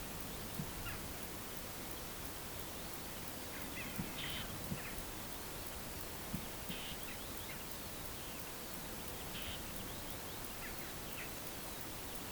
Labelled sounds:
Common Whitethroat (Curruca communis)
- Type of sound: alarm call